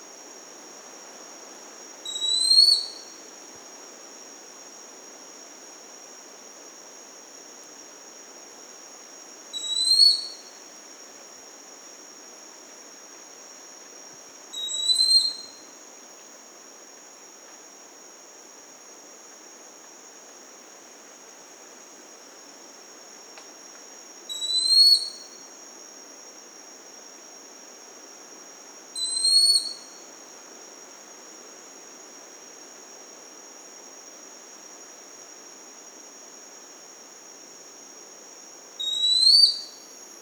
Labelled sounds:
Semiplumbeous Hawk (Leucopternis semiplumbeus)
- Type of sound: call